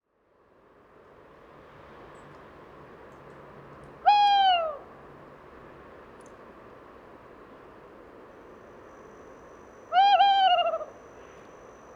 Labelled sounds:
Tawny Owl (Strix aluco)
- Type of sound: song
- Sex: male
- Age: adult
- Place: Vega de Toledo (near Toledo), Toledo, Castile-La Mancha, Spain
- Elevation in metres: 440
- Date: 2023-03-14 20:00
- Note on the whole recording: Tawny owl singing in a pine tree nexto to the river